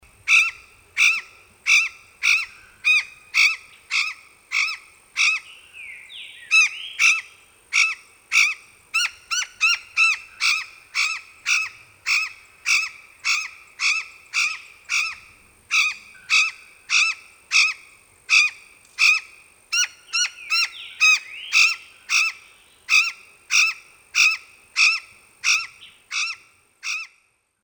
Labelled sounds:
Azure Jay (Cyanocorax caeruleus)
- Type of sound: call, two different calls
- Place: Sao Francisco de Paula National Forest, Brazil
- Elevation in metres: 900
- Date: 2002-11-27 13:16